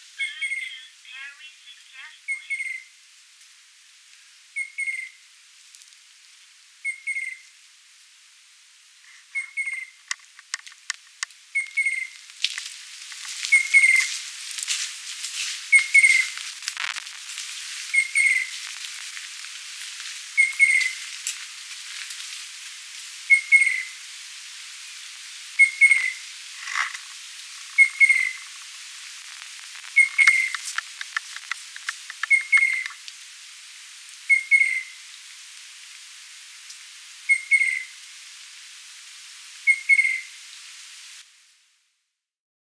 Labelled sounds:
Equatorial Antpitta (Grallaria saturata)
- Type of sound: song